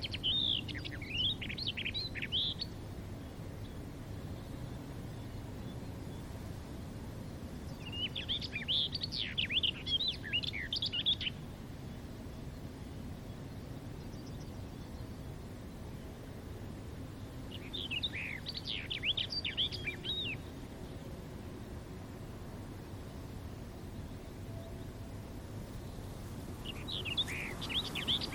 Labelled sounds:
Barred Warbler (Curruca nisoria)